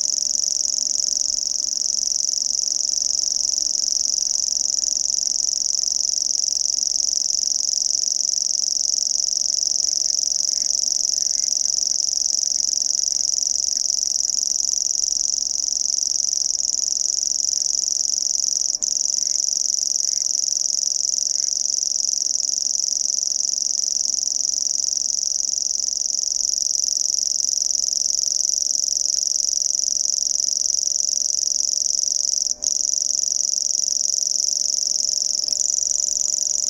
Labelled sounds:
Common Grasshopper Warbler (Locustella naevia)
- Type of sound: song